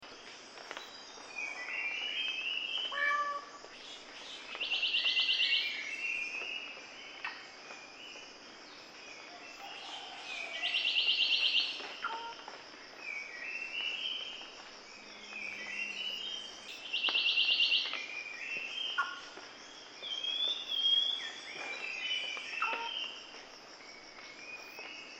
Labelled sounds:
White-necked Myna (Streptocitta albicollis)
- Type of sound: call
- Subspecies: torquata
- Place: Tambun, West Dumoga, North Sulawesi, Indonesia
- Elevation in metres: 160
- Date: 2017-08-17 05:36